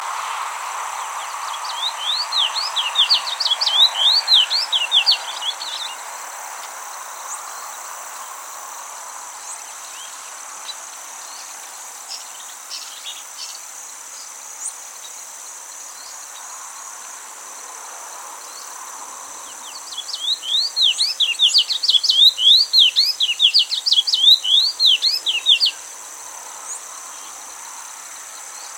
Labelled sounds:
Wing-barred Seedeater (Sporophila americana)
- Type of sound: song
- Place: Roura, Beauséjour, French Guiana
- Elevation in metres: 110
- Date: 2019-03-01 15:30